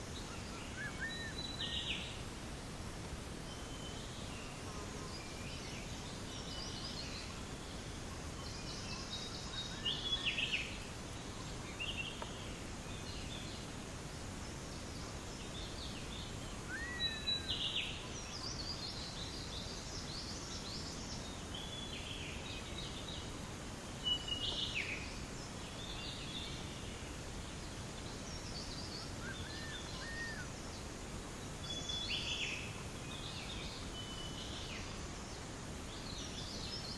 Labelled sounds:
Crested Serpent Eagle (Spilornis cheela)
- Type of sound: song